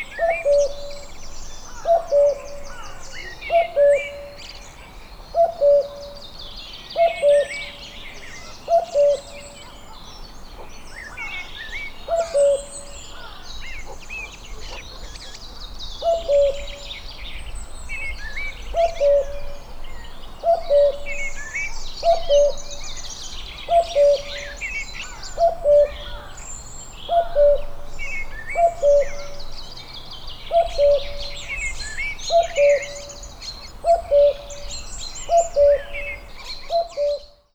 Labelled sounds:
Common Cuckoo (Cuculus canorus)